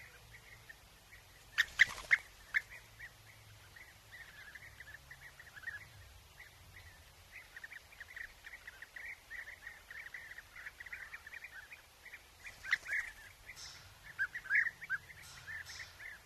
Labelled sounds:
European Bee-eater (Merops apiaster)